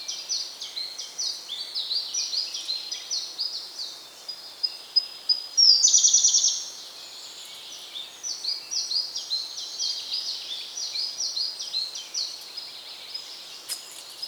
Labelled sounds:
Common Chiffchaff (Phylloscopus collybita)
- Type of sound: song